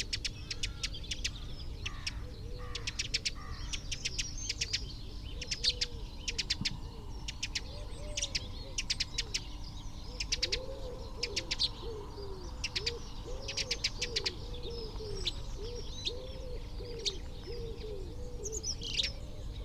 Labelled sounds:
Eurasian Tree Sparrow (Passer montanus)
- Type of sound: call